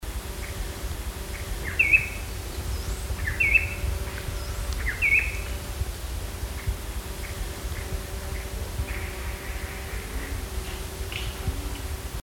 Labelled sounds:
Grey-breasted Wood Wren (Henicorhina leucophrys)
- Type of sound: song
- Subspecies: bangsi
- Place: Magdalena: San Lorenzo ridge, Sierra Nevada de Santa Marta, Colombia
- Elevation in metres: 2100
- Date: 2007-02-02 07:30